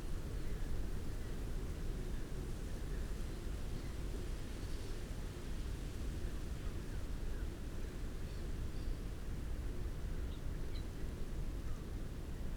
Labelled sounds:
Common Pheasant (Phasianus colchicus)
- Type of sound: call